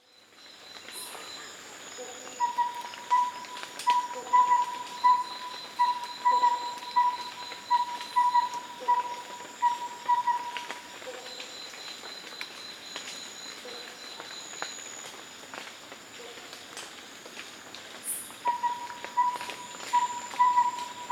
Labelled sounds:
Collared Owlet (Taenioptynx brodiei)
- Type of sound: song
- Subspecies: brodiei
- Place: Kaeng Krachan National Park, Ban Krang, KM 15-18, Phetchaburi, Thailand
- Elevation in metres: 320
- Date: 2017-12-13 06:00